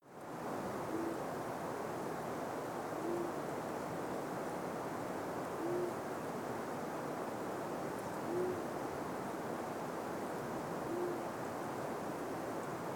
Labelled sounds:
Long-eared Owl (Asio otus)
- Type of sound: song
- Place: Saint-Aventin, Haute-Garonne, Occitanie, France
- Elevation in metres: 1400
- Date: 2021-03-28 01:00
- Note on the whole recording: Full song sequence. d100 + em272